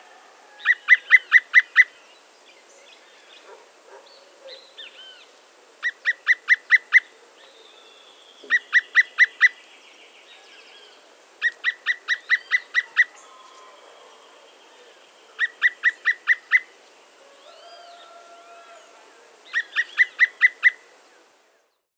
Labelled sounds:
Northern White-fringed Antwren (Formicivora intermedia)
- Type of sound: song
- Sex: male
- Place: Mana Dulce, Cundinamarca, Colombia
- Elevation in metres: 380
- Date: 2020-05-17 16:00